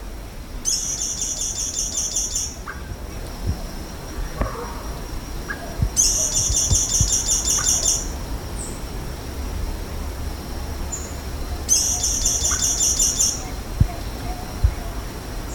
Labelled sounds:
White-throated Hummingbird (Leucochloris albicollis)
- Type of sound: song
- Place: Parque Provincial Araucaria, San Pedro, Misiones, Argentina
- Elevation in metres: 550
- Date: 2019-03-21 18:30